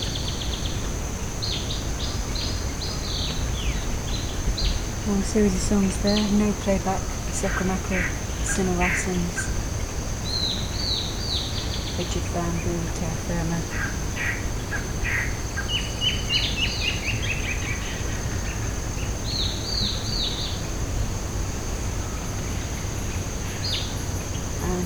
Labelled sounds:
Grey Antbird (Cercomacra cinerascens)
- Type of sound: song